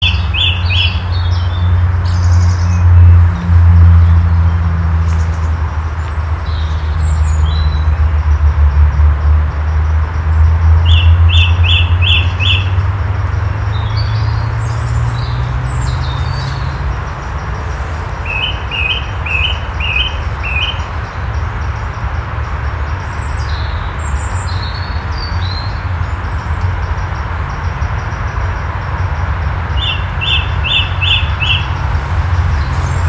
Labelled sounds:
Song Thrush (Turdus philomelos)
- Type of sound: song
- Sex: male
- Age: adult
- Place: Kreisfreie Stadt Köln (near Köln), Köln, Nordrhein-Westfalen, Germany
- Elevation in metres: 50
- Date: 2021-05-30 21:00
- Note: Probably Turdus philomelos, tall bush but hidden due to leaves; Recording not far from highway, background sound car traffic